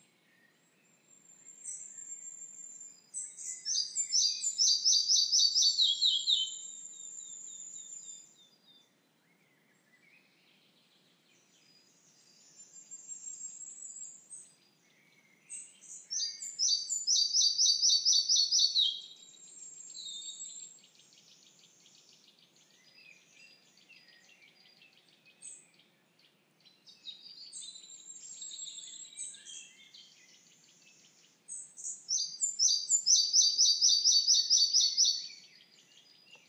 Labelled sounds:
Red-breasted Flycatcher (Ficedula parva)
- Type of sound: song